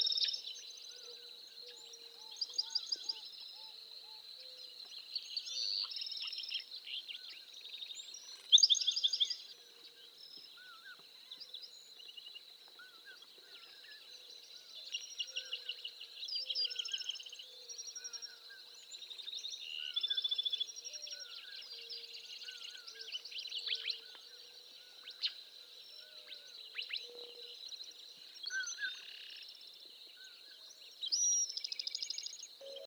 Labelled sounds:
Common Poorwill (Phalaenoptilus nuttallii)